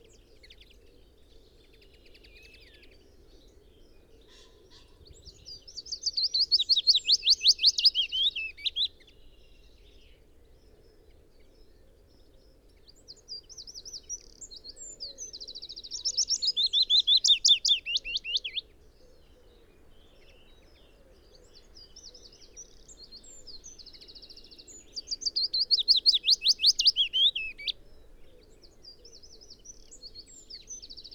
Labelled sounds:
Willow Warbler (Phylloscopus trochilus)
- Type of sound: song